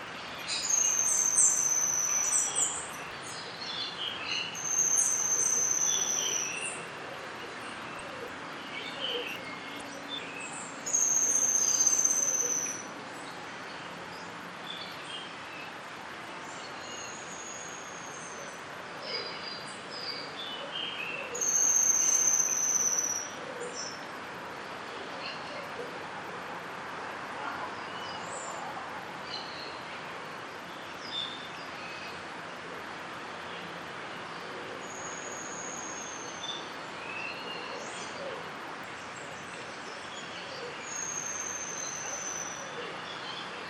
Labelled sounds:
White-wedged Piculet (Picumnus albosquamatus)
- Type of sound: song